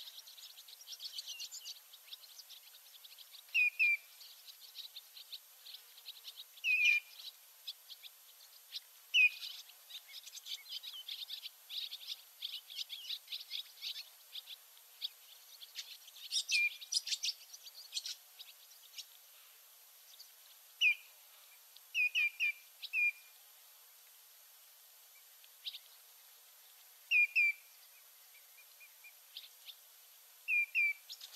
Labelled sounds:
Common Greenshank (Tringa nebularia)
- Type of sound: call